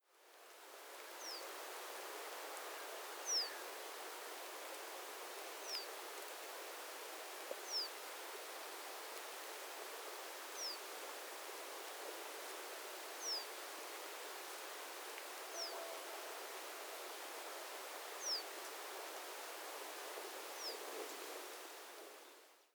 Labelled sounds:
Common Reed Bunting (Emberiza schoeniclus)
- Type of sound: call
- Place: Gmina Goczałkowice-Zdrój, pszczyński, śląskie, Poland
- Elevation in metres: 240
- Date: 2020-03-17 13:00
- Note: Fish ponds, bird hidden in reeds, ZOOM H1n